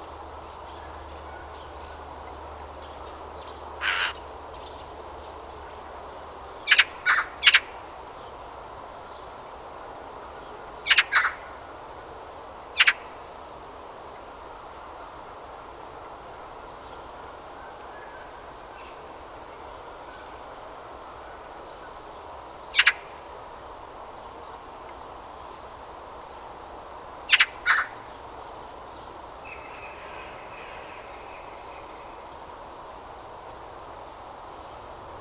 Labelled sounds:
Eurasian Magpie (Pica pica)